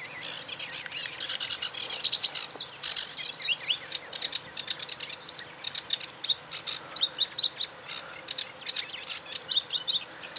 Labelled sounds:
Sedge Warbler (Acrocephalus schoenobaenus)
- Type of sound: song